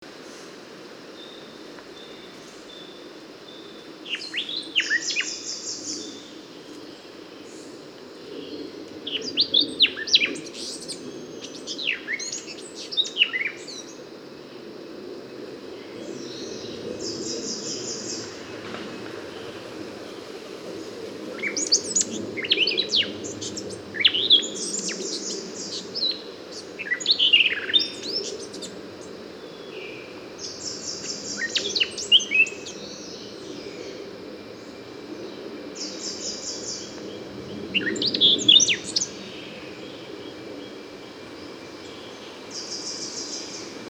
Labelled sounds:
Mountain Thornbill (Acanthiza katherina)
- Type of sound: song
- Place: Mt Lewis, Atherton Tableland, Qld, Australia
- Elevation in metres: 1000
- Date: 2011-11-08 11:00
- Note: in rain forest